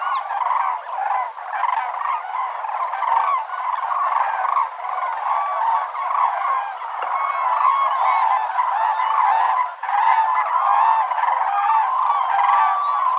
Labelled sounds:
Common Crane (Grus grus)